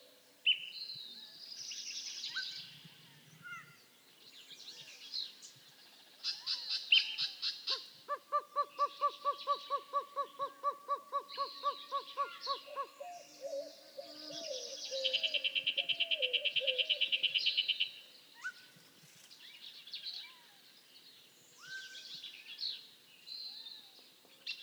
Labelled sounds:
Greater Roadrunner (Geococcyx californianus)
- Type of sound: song